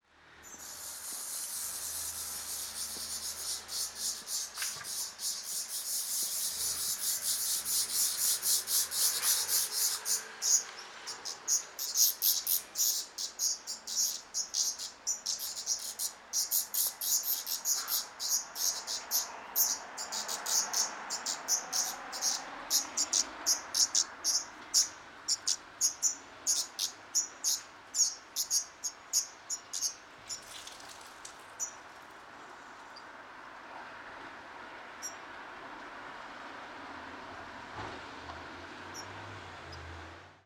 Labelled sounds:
Black Redstart (Phoenicurus ochruros)
- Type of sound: begging call, hatchling or nestling, nestling feeding
- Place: Arrondissement Halle-Vilvoorde (near Linkebeek), Brabant Flamand, Région Flamande, Belgium
- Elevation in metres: 50
- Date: 2022-05-29 12:20